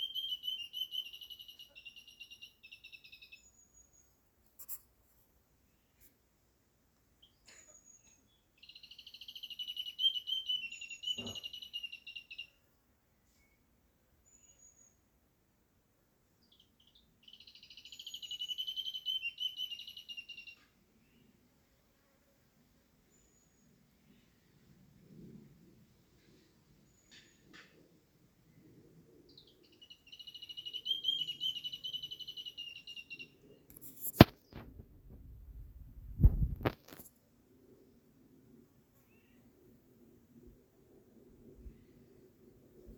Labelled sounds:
Eurasian Blackcap (Sylvia atricapilla)
- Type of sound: song